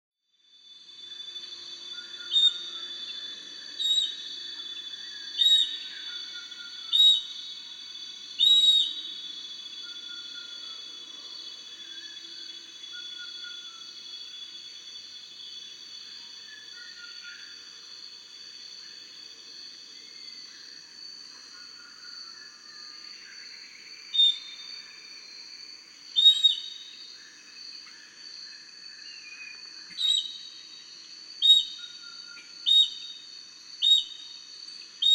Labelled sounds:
Wallace's Hawk-Eagle (Nisaetus nanus)
- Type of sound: call
- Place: Rainforest Discovery Center, Sepilok, Sabah, Borneo, Malaysia
- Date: 2017-02-09 17:00